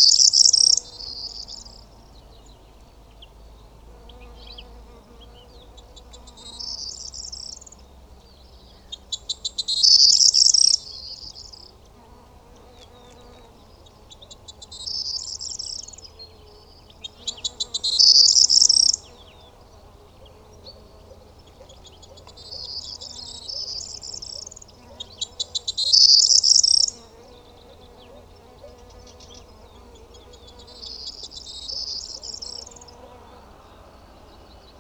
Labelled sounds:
Corn Bunting (Emberiza calandra)
- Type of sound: song